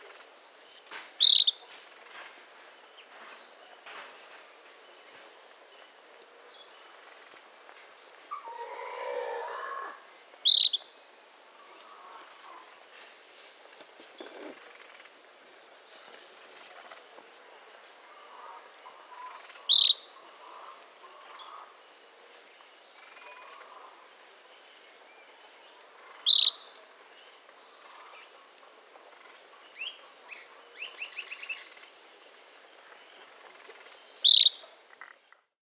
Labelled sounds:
Tropical Pewee (Contopus cinereus)
- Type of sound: call, song
- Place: Mana Dulce, Cundinamarca, Colombia
- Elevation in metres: 380
- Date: 2020-05-22 17:00